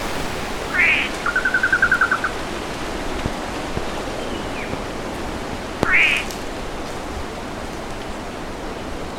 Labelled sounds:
Lance-tailed Manakin (Chiroxiphia lanceolata)
- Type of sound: call, song
- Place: Department of Magdalena; Parque Nacional Natural Tayrona, Colombia
- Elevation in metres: 340
- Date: 2016-04-08 07:30